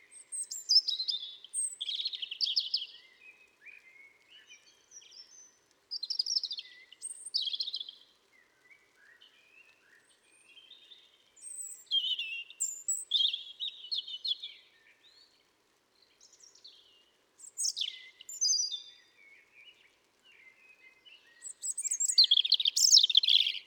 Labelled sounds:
European Robin (Erithacus rubecula)
- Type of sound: song